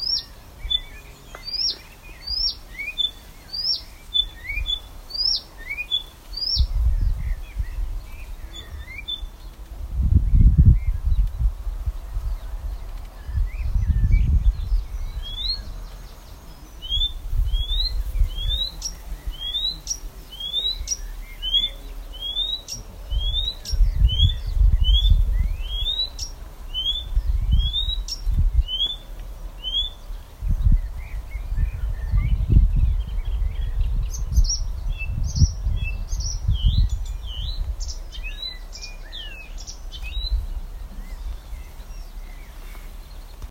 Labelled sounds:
Blyth's Reed Warbler (Acrocephalus dumetorum)
- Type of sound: song